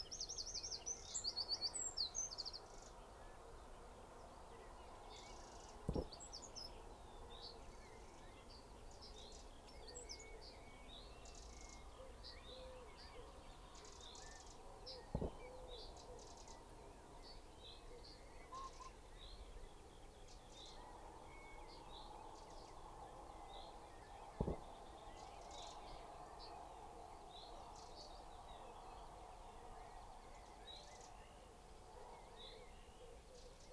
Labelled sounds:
Willow Warbler (Phylloscopus trochilus)
- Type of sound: song